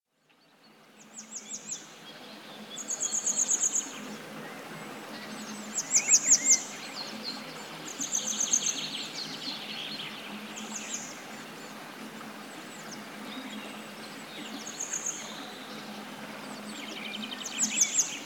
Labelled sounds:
Grey Wagtail (Motacilla cinerea)
- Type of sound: song
- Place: Botarbo, Tierp Municipality, Uppsala län, Sweden
- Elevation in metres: 60
- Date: 2020-04-29 05:00